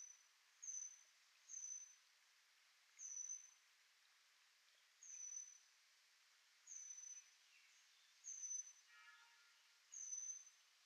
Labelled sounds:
White-crowned Forktail (Enicurus leschenaulti)
- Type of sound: call